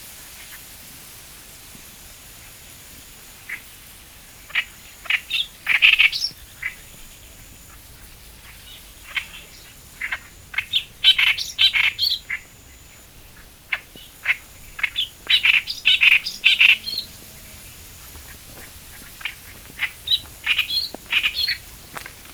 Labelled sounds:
Clamorous Reed Warbler (Acrocephalus stentoreus)
- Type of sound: song